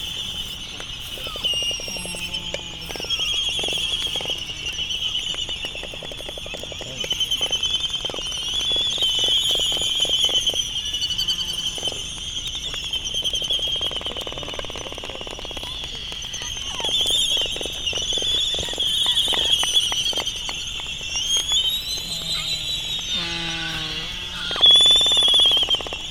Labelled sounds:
Laysan Albatross (Phoebastria immutabilis)